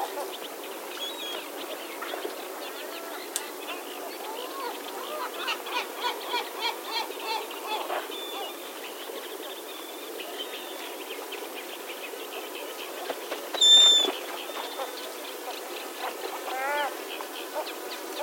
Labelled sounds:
Yellow-legged Gull (Larus michahellis)
- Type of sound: begging call